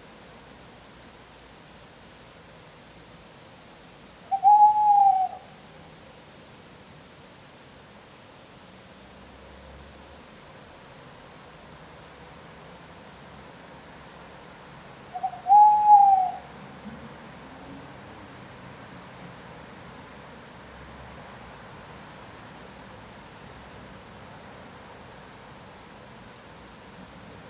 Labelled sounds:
Tawny Owl (Strix aluco)
- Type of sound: call